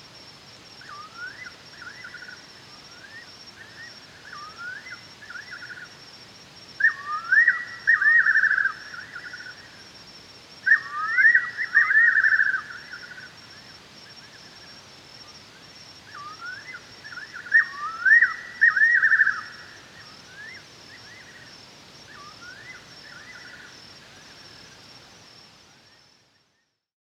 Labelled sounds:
Fiery-necked Nightjar (Caprimulgus pectoralis)
- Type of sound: song